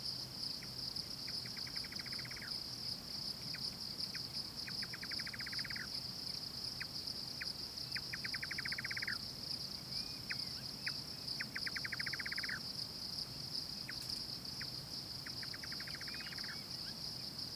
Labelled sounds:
Indian Nightjar (Caprimulgus asiaticus)
- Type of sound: song
- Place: Hoà Thắng (near Phan Thiet), Bắc Bình District, Bình Thuận, Vietnam
- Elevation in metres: 20
- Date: 2023-02-09 22:00